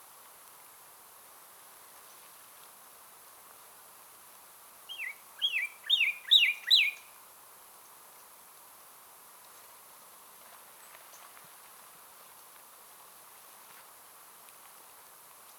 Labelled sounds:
Northern Cardinal (Cardinalis cardinalis)
- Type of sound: song